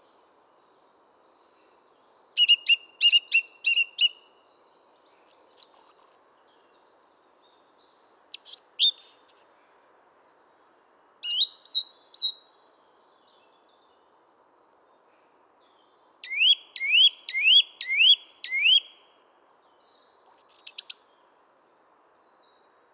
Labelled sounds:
Song Thrush (Turdus philomelos)
- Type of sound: song